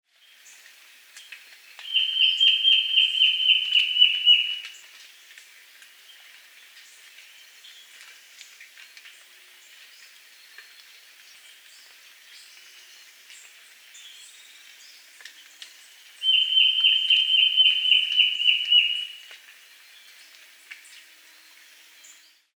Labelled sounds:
Zeledon's Antbird (Percnostola zeledoni)
- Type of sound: song
- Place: Reserva Las Tangaras, Mindo, Pichincha, Ecuador
- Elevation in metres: 1400
- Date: 2013-12-13 07:10